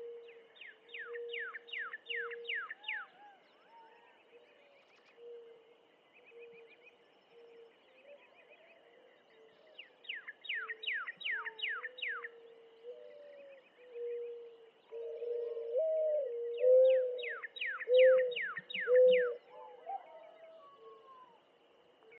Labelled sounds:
Mourning Dove (Zenaida macroura)
- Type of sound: song